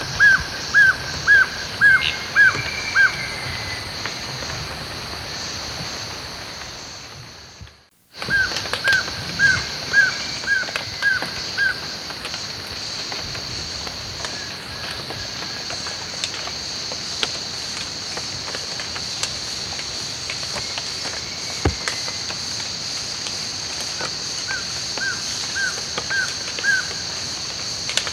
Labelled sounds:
Amazonian Trogon (Trogon ramonianus)
- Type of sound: song